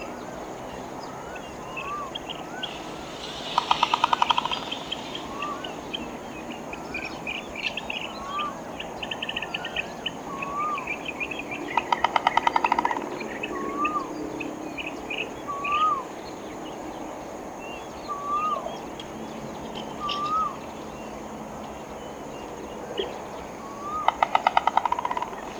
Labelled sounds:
Freckle-breasted Woodpecker (Dendrocopos analis)
- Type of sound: drumming
- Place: Bangkok, Krung Thep Maha Nakhon, Thailand
- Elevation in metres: 0
- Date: 2021-01-07 08:00
- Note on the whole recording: female excavating a trunk on a dead tree